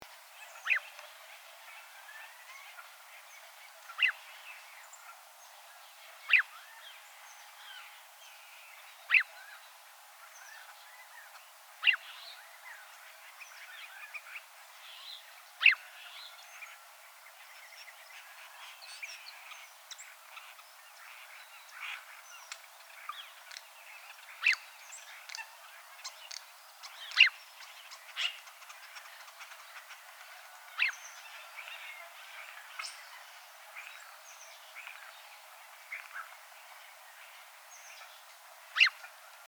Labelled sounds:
Yellow-billed Magpie (Pica nuttalli)
- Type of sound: call
- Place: Happy Canyon Road, Santa Barbara Co., California, United States
- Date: 2009-01-05 07:30